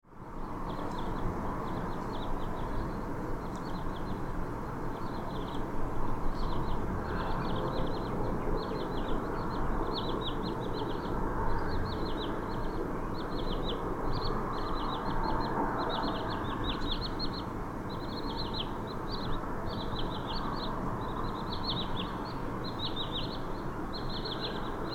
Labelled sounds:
Wood Sandpiper (Tringa glareola)
- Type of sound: nocturnal flight call
- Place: Pihlajamäki, Helsinki, Uusimaa, Finland
- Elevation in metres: 40
- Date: 2022-05-14 02:01